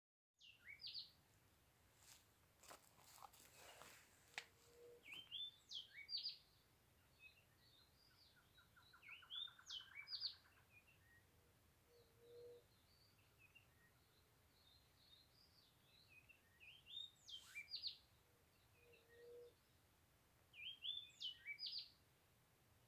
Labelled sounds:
Grey-breasted Wood Wren (Henicorhina leucophrys)
- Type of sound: song
- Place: Parque Ecologico El Haya, Xalapa, Veracruz, Mexico
- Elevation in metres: 1400
- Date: 2019-03-10 10:30